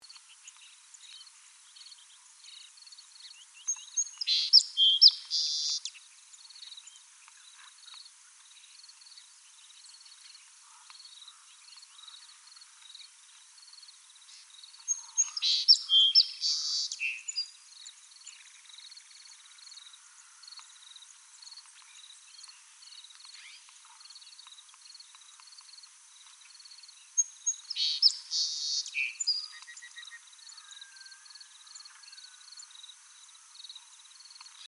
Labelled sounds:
Song Sparrow (Melospiza melodia)
- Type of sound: song
- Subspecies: gouldii
- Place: King City, Monterey, California, United States
- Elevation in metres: 220
- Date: 2013-06-16 06:30